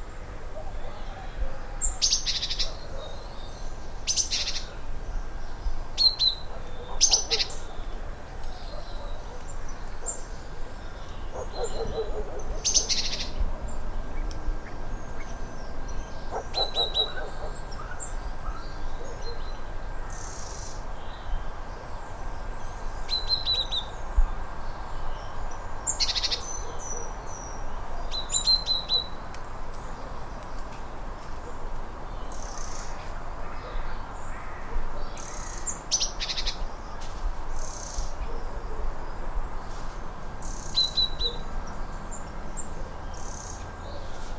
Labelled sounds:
Great Tit (Parus major)
- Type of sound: call